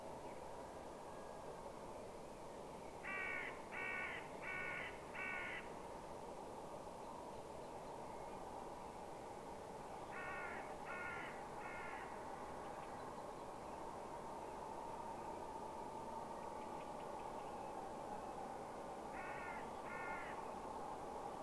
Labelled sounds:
Carrion Crow (Corvus corone)
- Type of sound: nocturnal flight call
- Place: Great Britain (near Meadowfield), County Durham, England, United Kingdom
- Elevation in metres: 80
- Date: 2021-04-15 03:40